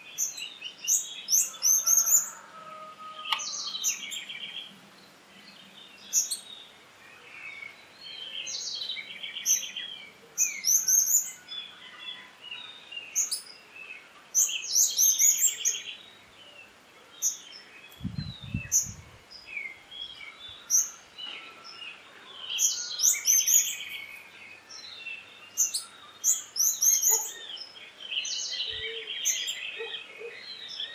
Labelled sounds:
Crowned Slaty Flycatcher (Griseotyrannus aurantioatrocristatus)
- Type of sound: song